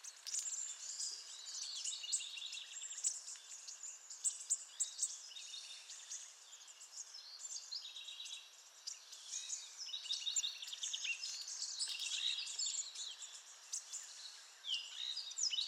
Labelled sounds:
American Bushtit (Psaltriparus minimus)
- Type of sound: call